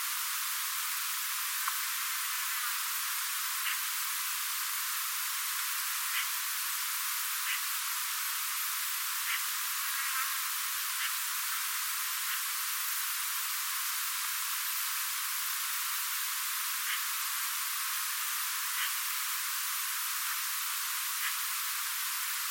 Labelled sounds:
Eurasian Magpie (Pica pica)
- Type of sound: call